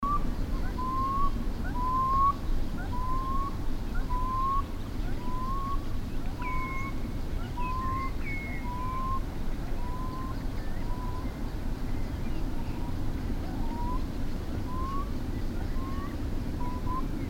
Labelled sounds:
Eurasian Curlew (Numenius arquata)
- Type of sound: call, flight call, song
- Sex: male
- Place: Dervaig, Argyll and Bute, Scotland, United Kingdom
- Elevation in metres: 10
- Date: 2008-04-19
- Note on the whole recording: Curlew display flight ... parabolic